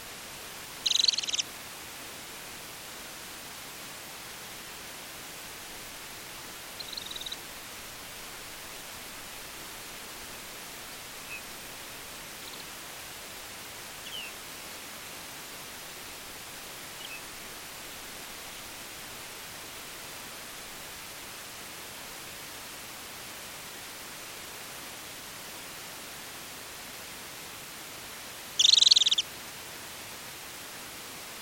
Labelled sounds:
Temminck's Stint (Calidris temminckii)
- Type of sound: call
- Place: Stekenjokk, Lappland, Sweden
- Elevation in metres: 800
- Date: 2017-06-04 12:00